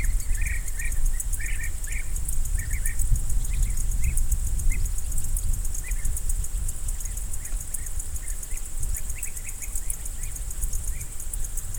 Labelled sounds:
European Bee-eater (Merops apiaster)